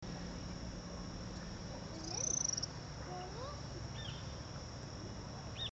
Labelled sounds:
Tropical Kingbird (Tyrannus melancholicus)
- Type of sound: call
- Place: Piriápolis, Uruguay
- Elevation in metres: 00
- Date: 2006-02-24 18:30